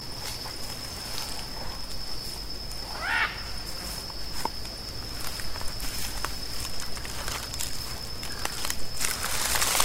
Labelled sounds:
Scarlet Macaw (Ara macao)
- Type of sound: call
- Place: Paragominas, PA, Brazil, Bacia 235
- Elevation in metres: 235
- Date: 2010-08-09 07:54